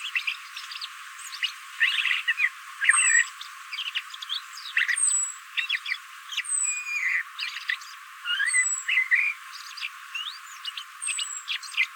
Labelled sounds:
Common Blackbird (Turdus merula)
- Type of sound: subsong